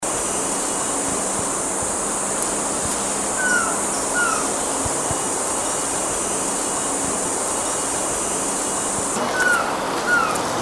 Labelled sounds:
Black-throated Trogon (Trogon rufus)
- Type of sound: song
- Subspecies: tenellus
- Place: Parque Metropolitano, Panama City, Panama
- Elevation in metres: 100
- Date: 2009-01-16
- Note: Two note song